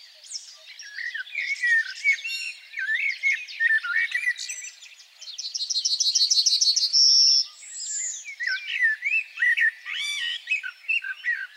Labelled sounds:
Yellowhammer (Emberiza citrinella)
- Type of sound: song